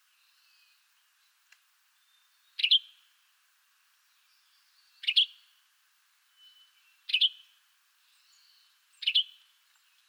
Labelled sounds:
Western Tanager (Piranga ludoviciana)
- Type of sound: vesper calling